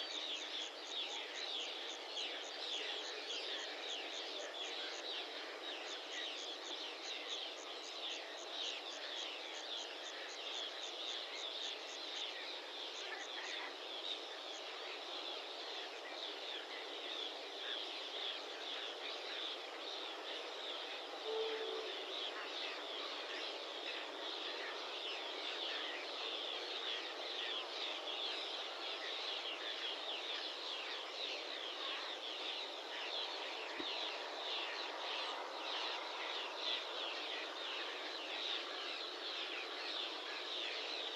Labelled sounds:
Whiskered Tern (Chlidonias hybrida)